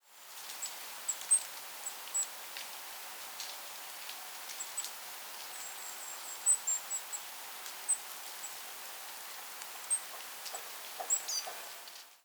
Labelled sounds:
Coal Tit (Periparus ater)
- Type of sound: call, high pitched contact call
- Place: Gemeinde Röns (near Röns), Feldkirch District, Vorarlberg, Austria
- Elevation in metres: 600
- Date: 2021-11-27 08:50
- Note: mixed species flock at forest edge (mainly spruce and fir), focus on Coal Tit, other species in the flock: Crested Tit, Goldcrest, Common Treecreeper, Great Tit